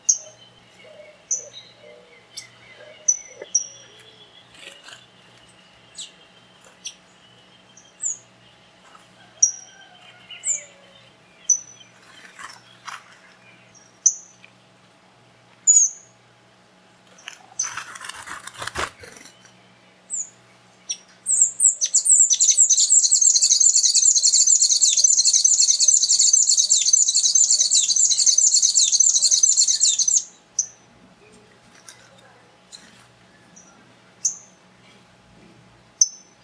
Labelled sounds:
Burnished-buff Tanager (Stilpnia cayana)